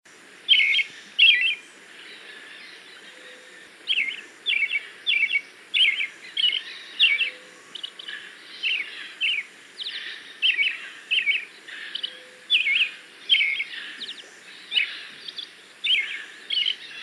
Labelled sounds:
Black-billed Thrush (Turdus ignobilis)
- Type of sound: song
- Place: Rio Chandless, Parque Estadual Chandless, Manoel Urbano, Acre, Brazil
- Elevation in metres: 220
- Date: 2008-02-20 7:50